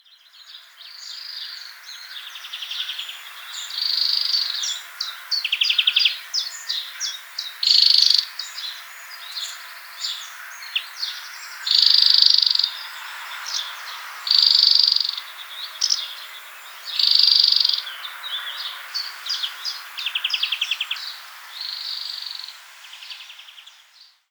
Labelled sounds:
European Greenfinch (Chloris chloris)
- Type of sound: song
- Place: Ten Boer, Ten Boer, Groningen, Netherlands
- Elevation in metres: 0
- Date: 2019-06-01 06:45